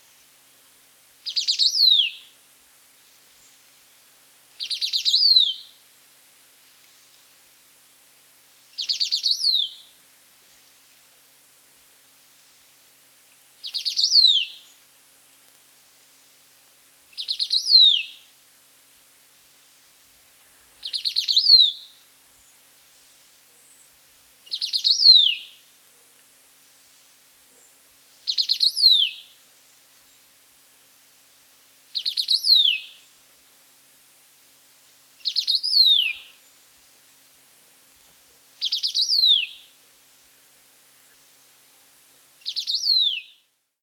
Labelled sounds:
Streaked Laughingthrush (Trochalopteron lineatum)